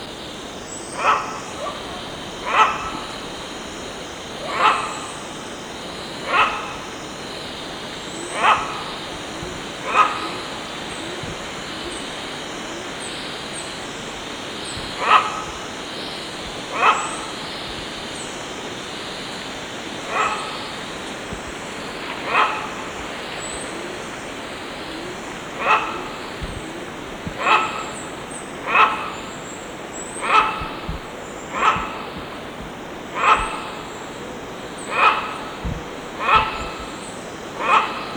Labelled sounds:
Knobbed Hornbill (Rhyticeros cassidix)
- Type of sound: call
- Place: Sulawesi: Tangkoko lowlands, Indonesia
- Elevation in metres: 30
- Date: 1997-07-18